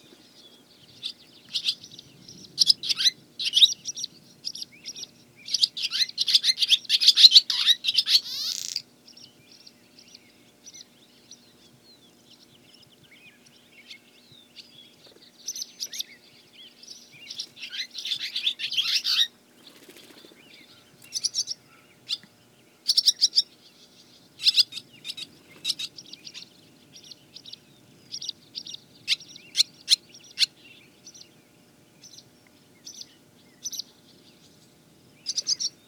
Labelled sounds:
Barn Swallow (Hirundo rustica)